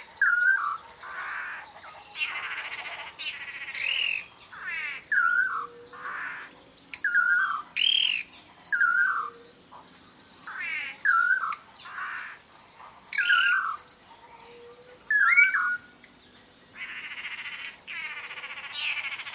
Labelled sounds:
Lance-tailed Manakin (Chiroxiphia lanceolata)